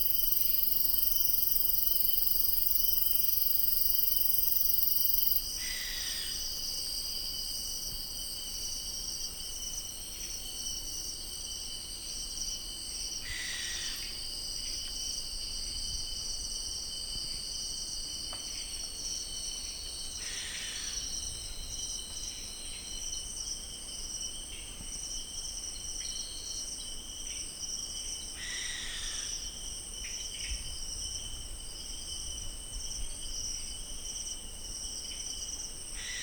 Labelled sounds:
Western Barn Owl (Tyto alba)
- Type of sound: call